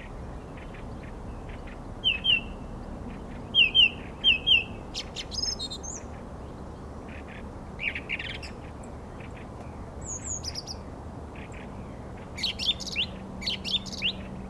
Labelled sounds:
Song Thrush (Turdus philomelos)
- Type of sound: song